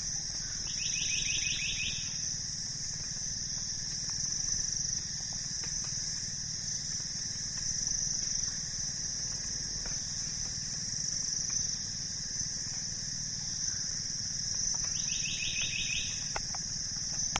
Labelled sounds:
Pale-blue Monarch (Hypothymis puella)
- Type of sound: song